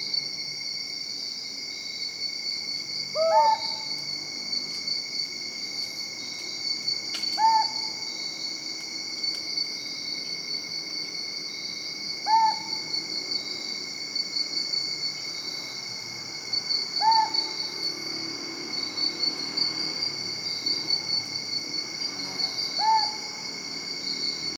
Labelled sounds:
Little Sumba Hawk-Owl (Ninox sumbaensis)